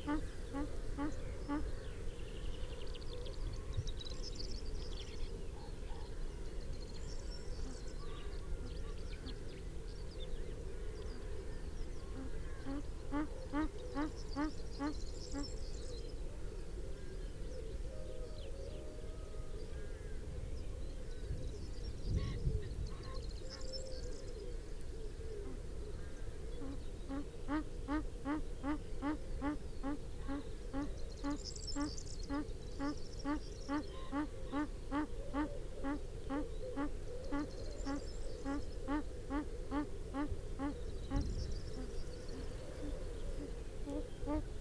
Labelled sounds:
Common Pheasant (Phasianus colchicus)
- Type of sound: call